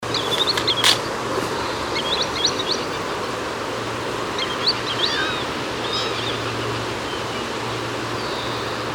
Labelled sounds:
Green Sandpiper (Tringa ochropus)
- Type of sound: flight call
- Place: Chamagne, Vosges, Grand Est, France
- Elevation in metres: 260
- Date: 2020-07-26 11:30